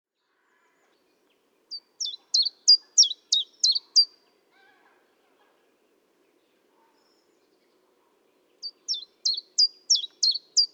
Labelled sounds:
Common Chiffchaff (Phylloscopus collybita)
- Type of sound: song
- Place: Amperna, Brevik, Västergötland, Sweden
- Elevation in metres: 90
- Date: 2017-04-23 10:26